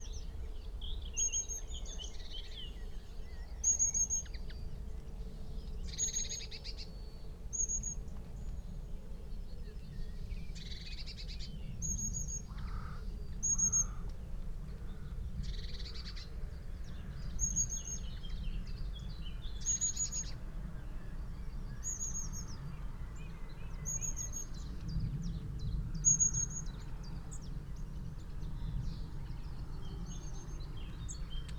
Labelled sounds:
Long-tailed Tit (Aegithalos caudatus)
- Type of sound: call
- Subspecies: rosaceus
- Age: adult
- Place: Ryedale District (near West Lutton), North Yorkshire, England, United Kingdom
- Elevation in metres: 100
- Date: 2021-07-01 06:38
- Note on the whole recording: Long-tailed tit call ... xlr SASS on tripod to Zoom H5 frontline mic ... not edited ... background noise